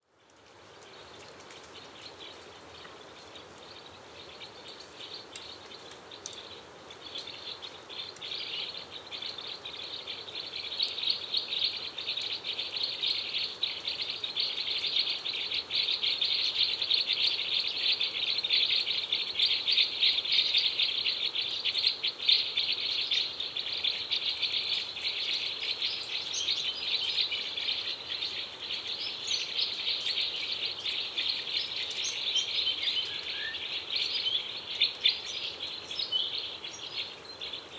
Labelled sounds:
Red Crossbill (Loxia curvirostra)
- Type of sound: flight call
- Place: Norum, Robertsfors Ö, Robertsfors Municipality, Västerbottens län, Sweden
- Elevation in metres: 0
- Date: 2023-10-20 08:30